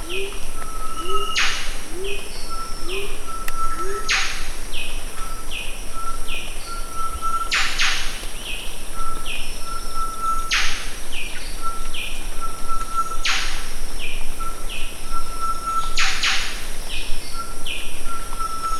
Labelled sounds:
Oriole Whistler (Pachycephala orioloides)
- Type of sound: song